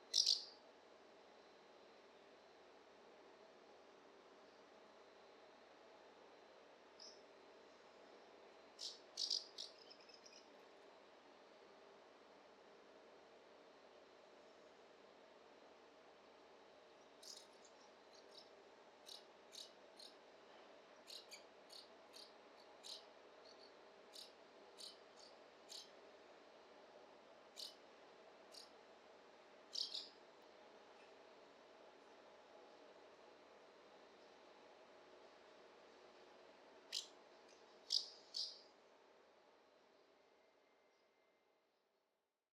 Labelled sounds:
Common House Martin (Delichon urbicum)
- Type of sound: call